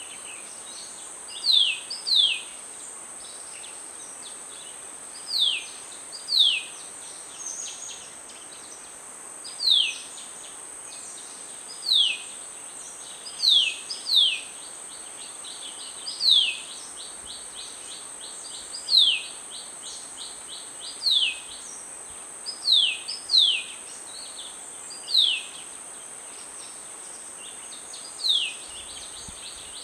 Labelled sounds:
Buff-breasted Babbler (Pellorneum tickelli)
- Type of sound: song
- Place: Chang Khoeng, Mae Chaem District, Chiang Mai, Thailand
- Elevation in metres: 1100
- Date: 2023-06-18 09:30